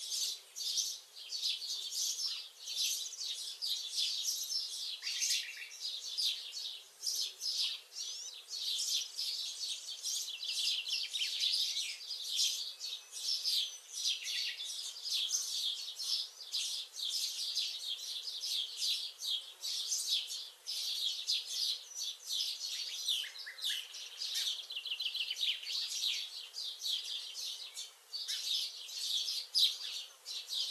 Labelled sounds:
House Sparrow (Passer domesticus)